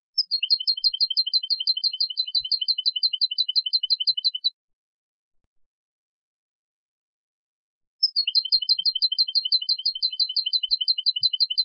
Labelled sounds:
European Goldfinch (Carduelis carduelis)
- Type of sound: song